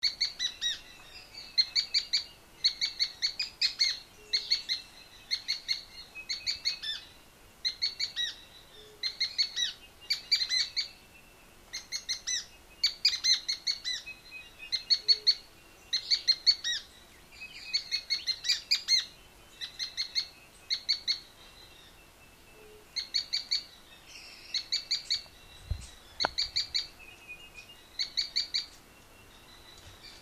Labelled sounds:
Rusty-headed Spinetail (Synallaxis fuscorufa)
- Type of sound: song
- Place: above RNA El Dorado, Sierra de Santa Marta, Magdalena, Colombia
- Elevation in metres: 2550
- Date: 2010-02-08 10:30